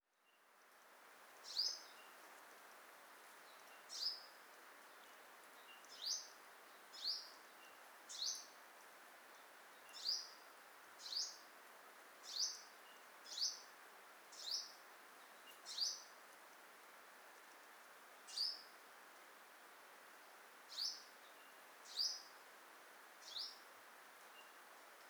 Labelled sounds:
Purple Sunbird (Cinnyris asiaticus)
- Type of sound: call, subsong
- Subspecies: intermedius
- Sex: male
- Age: adult
- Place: Doi Inthanon National Park, KM 13, Thailand
- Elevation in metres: 550
- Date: 2021-12-28 14:30